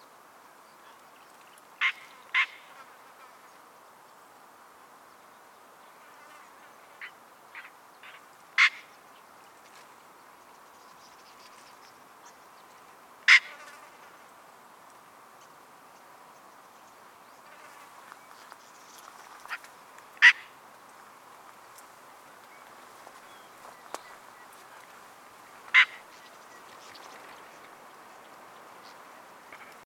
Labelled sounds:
Southern Black Korhaan (Afrotis afra)